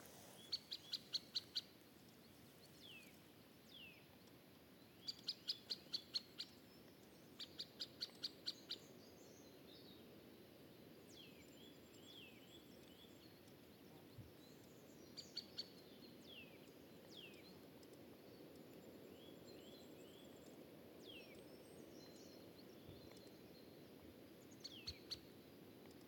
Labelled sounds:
Middle Spotted Woodpecker (Dendrocoptes medius)
- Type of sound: call
- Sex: male
- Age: adult
- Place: Sila National Park, Province of Cosenza, Calabria, Italy
- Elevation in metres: 1600
- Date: 2024-04-04 17:17
- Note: D.F. Arn.-GLC(ser)